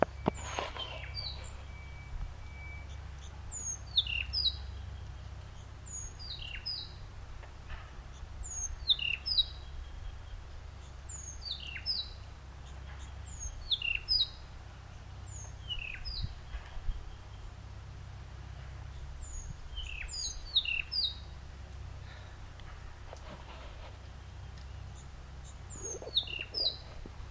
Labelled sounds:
Brown Thornbill (Acanthiza pusilla)
- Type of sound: song
- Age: adult
- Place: Aireys Inlet, Surf Coast Shire, Victoria, Australia
- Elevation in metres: 60
- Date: 2019-12-19 09:30
- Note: Bird heard calling in eucalypt woodland